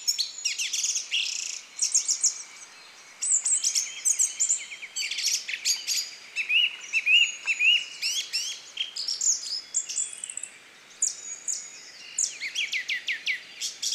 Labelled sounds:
Song Thrush (Turdus philomelos)
- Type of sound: song